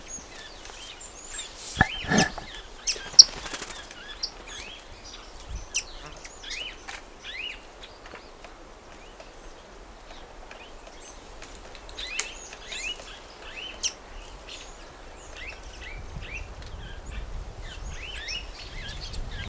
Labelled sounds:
Wilkins's Finch (Nesospiza wilkinsi)
- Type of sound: call
- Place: Nightingale Island, United Kingdom
- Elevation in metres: 190
- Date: 2016-04-10 10:00